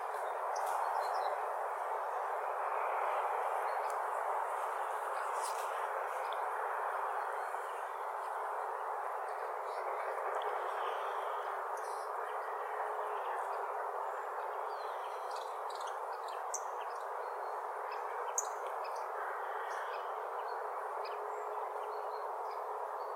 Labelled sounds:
Yellowhammer (Emberiza citrinella)